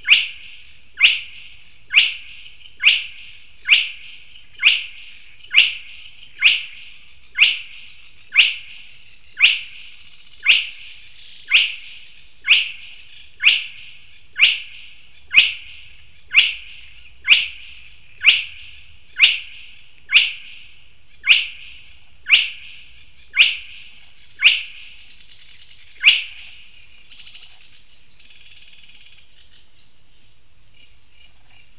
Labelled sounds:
Spotted Crake (Porzana porzana)
- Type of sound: song